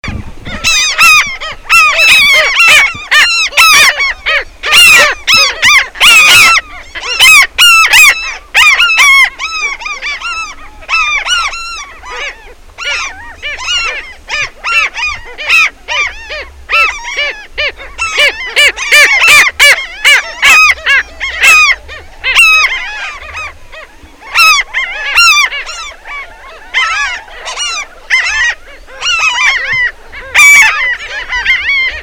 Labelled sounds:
Large-billed Tern (Phaetusa simplex)
- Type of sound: flight call
- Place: Carauari, State of Amazonas, Brazil
- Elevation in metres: 100
- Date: 2014-10-01 08:30